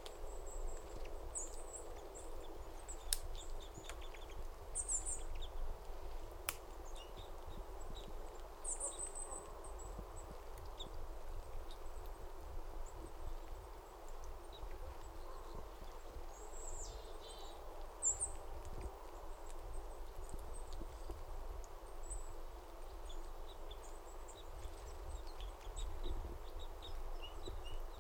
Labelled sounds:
Coal Tit (Periparus ater)
- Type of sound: call